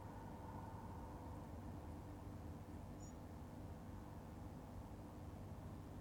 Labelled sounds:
Spotted Flycatcher (Muscicapa striata)
- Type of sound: nocturnal flight call
- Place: Jarrow, County Durham, Great Britain, United Kingdom
- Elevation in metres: 30
- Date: 2021-05-16 01:02